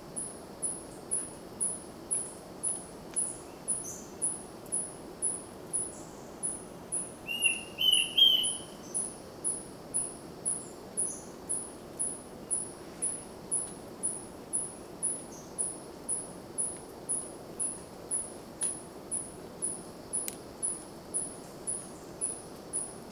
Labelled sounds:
Cundinamarca Antpitta (Grallaria kaestneri)
- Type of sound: song